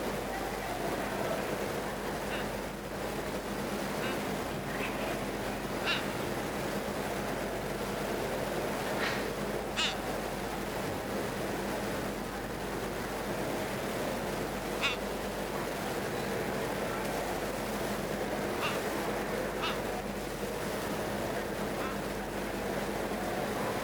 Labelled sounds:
Western Cattle Egret (Bubulcus ibis)
- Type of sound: nocturnal flight call
- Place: Plaça Vila VNG - Catalunya, Spain
- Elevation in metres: 20
- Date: 2022-09-17 01:20
- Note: NocMig in the Catalan Coast. Not sure about this call, but talking with diferent people, and with Magnus Rob, we really think this is a cattle egret. It is the same call as a diurnal one. XC495869 XC139953 XC629216